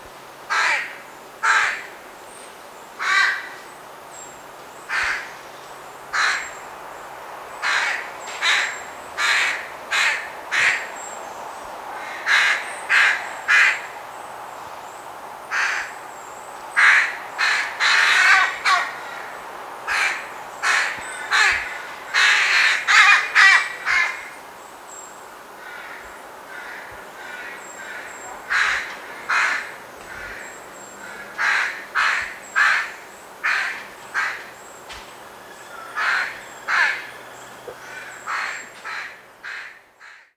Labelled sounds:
American Crow (Corvus brachyrhynchos)
- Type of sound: begging call